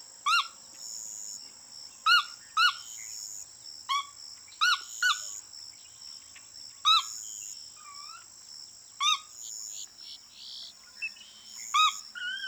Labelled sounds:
Sora (Porzana carolina)
- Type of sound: call